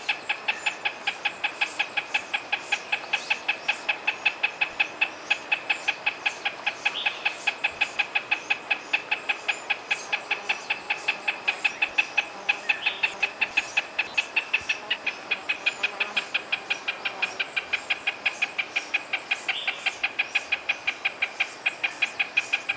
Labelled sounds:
Pinto's Spinetail (Synallaxis infuscata)
- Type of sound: aggressive call